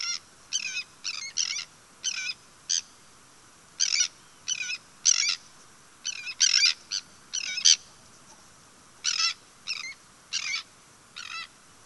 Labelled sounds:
Sandwich Tern (Thalasseus sandvicensis)
- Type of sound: nocturnal flight call